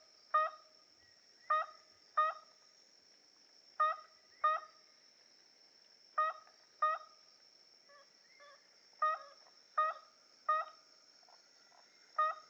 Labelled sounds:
Slaty-legged Crake (Rallina eurizonoides)
- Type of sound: song
- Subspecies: telmatophila
- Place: Pak Sha O, Sai Kung District, New Territories, Hong Kong, China
- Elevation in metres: 70
- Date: 2021-04-15 22:30
- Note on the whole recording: Closed-canopy shrubland. Normalised, 8dB NR, 24dB LP 4800Hz